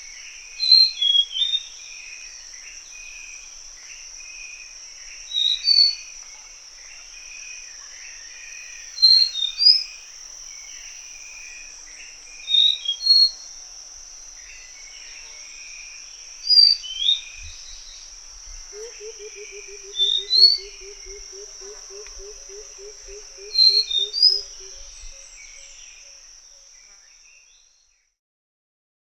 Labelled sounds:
Furtive Flycatcher (Ficedula disposita)
- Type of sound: song